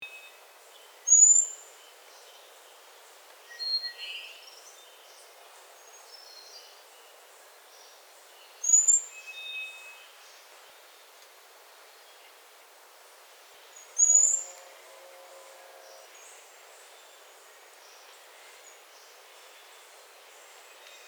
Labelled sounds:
Wrenthrush (Zeledonia coronata)
- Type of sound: call
- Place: Sendero Los Quetzales, Chiriqui Province, Panama
- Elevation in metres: 2350
- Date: 2009-03-21 18:00